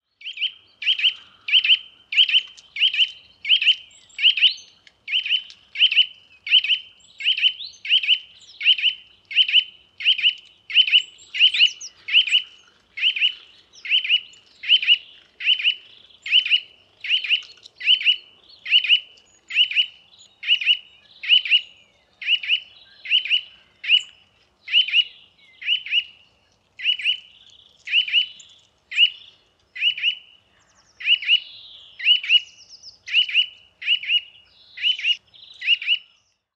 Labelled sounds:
Eurasian Nuthatch (Sitta europaea)
- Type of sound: call
- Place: Bådahällan, Umeå Municipality, Västerbotten County, Sweden
- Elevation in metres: 0
- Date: 2023-02-19 09:00